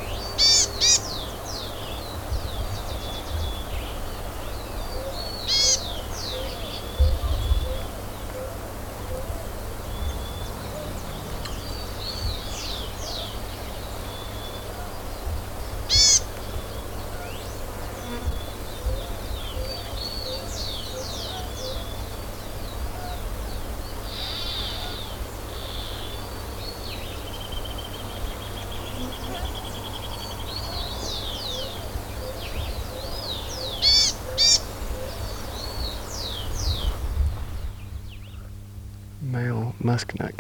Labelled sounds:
Masked Gnatcatcher (Polioptila dumicola)
- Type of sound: call